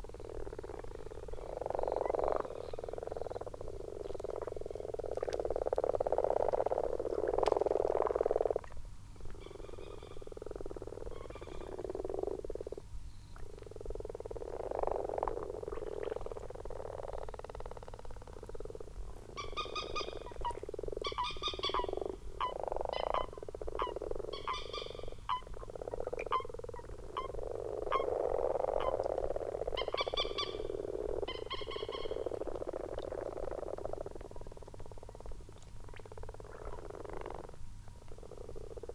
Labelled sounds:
Common Frog (Rana temporaria)
- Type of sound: advertisement call